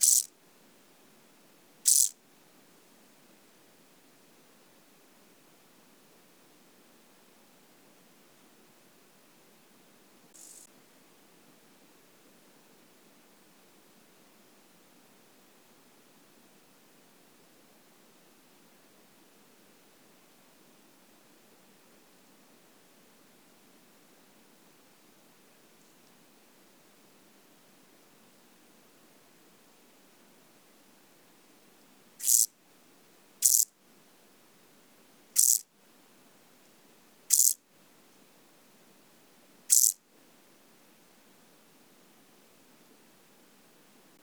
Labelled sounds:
Field Grasshopper (Chorthippus brunneus)
- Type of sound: calling song